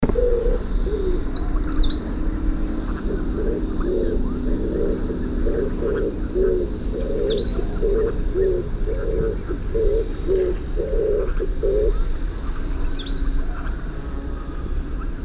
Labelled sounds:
Oriental Turtle Dove (Streptopelia orientalis)
- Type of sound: song
- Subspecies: meena
- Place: Yongkola, Trogon Villa, Bhutan
- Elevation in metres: 1600
- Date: 2019-11-15 06:08